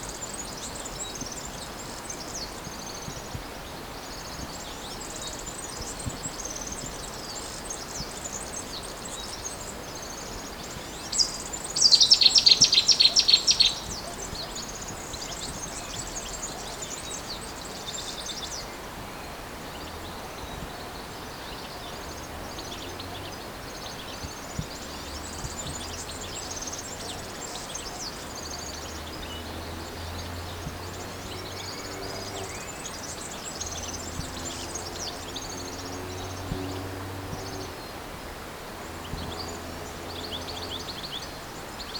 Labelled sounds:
European Serin (Serinus serinus)
- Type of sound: song
- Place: Vila Nova de Cacela (near Tavira), Vila Real de Santo António, Faro, Portugal
- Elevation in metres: 0
- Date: 2019-03-11 17:57